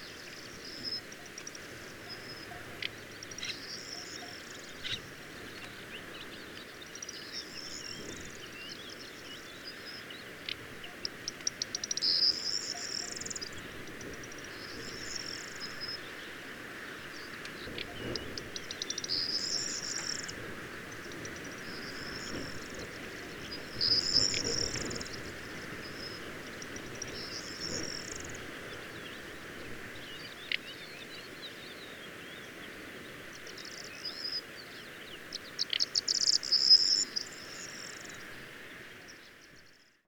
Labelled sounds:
Little Bustard (Tetrax tetrax)
- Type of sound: song